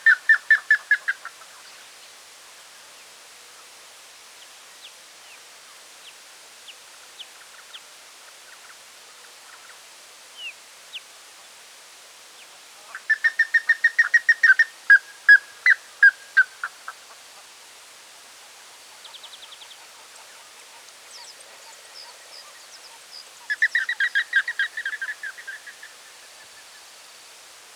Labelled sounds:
Plumbeous Ibis (Theristicus caerulescens)